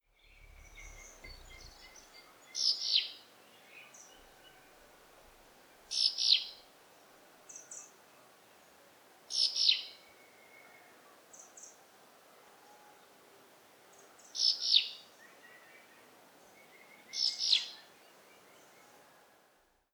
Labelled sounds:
Madagascar Wagtail (Motacilla flaviventris)
- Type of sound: call
- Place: Antananarivo, Antananarivo Atsimondrano, Antananarivo Province, Madagascar
- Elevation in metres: 1300
- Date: 2018-08-19 06:36
- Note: Bird calling from tree top at Hotel Au Bois Vert, Antananarivo, Madagascar. Amplification Peak -3.0dB, Noise Reduction 12dB, High Pass Filter 300hz 12dB